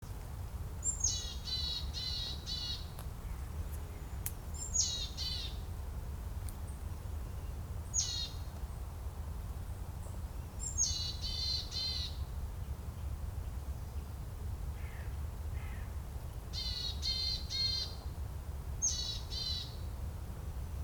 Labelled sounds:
Willow Tit (Poecile montanus)
- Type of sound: call
- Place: Cheboksarskiy rayon, Chuvashia, Russian Federation
- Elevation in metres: 100
- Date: 2013-09-07 09:00